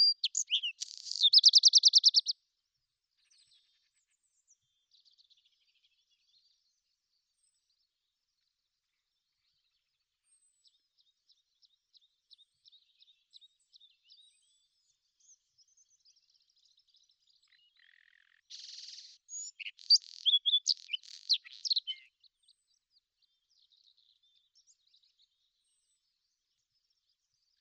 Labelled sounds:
Bluethroat (Luscinia svecica)
- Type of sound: song